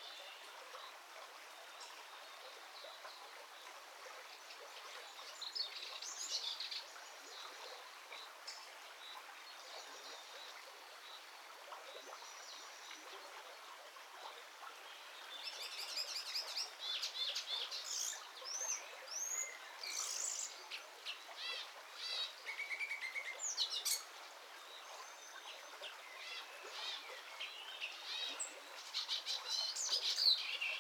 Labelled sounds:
Icterine Warbler (Hippolais icterina)
- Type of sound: song